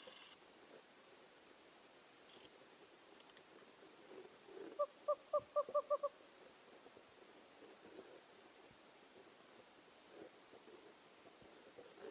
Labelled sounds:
Western Screech Owl (Megascops kennicottii)
- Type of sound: song